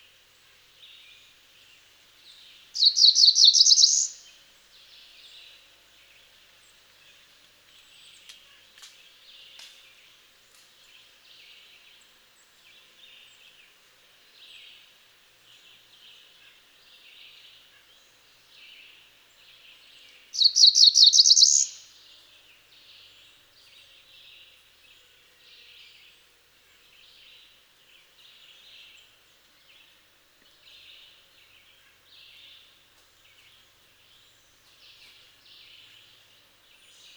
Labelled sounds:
Cerulean Warbler (Setophaga cerulea)
- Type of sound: song